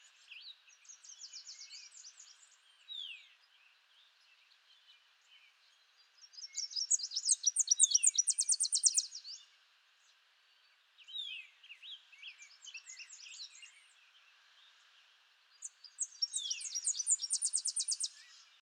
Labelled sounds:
Tennessee Warbler (Leiothlypis peregrina)
- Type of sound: song